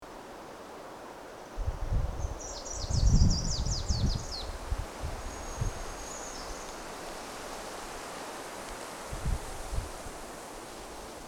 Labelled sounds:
Greenish Warbler (Phylloscopus trochiloides)
- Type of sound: song
- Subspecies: viridanus
- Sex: male
- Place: Jastarnia, Puck County, Pomeranian Voivodeship, Poland
- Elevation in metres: 8
- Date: 2013-05-23 11:00